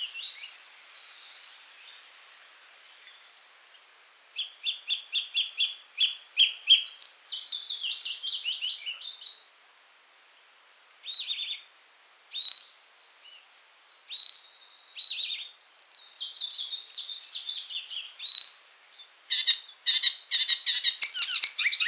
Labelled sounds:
Icterine Warbler (Hippolais icterina)